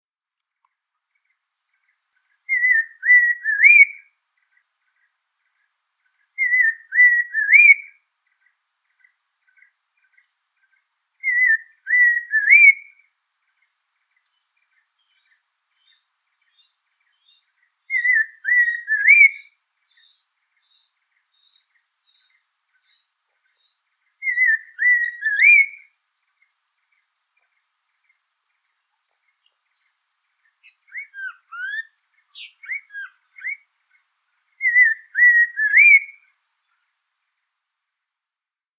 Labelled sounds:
Abbott's Babbler (Malacocincla abbotti)
- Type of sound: song
- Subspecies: olivacea
- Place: Perlis (near Kaki Bukit), Perlis, Malaysia
- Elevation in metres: 220
- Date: 2024-02-12 12:00